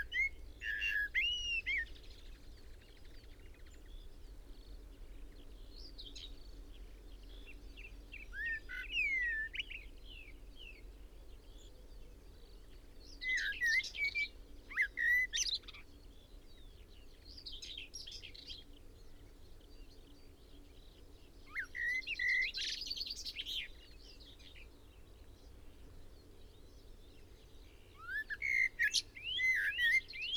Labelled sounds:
Common Blackbird (Turdus merula)
- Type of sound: song